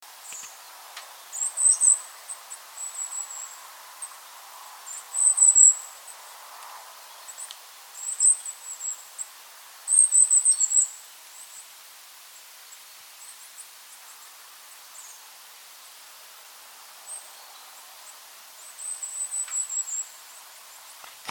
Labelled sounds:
Goldcrest (Regulus regulus)
- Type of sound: alarm call
- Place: Kuortti, Pertunmaa, Southern Savonia, Finland
- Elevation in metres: 130
- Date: 2015-08-30 06:47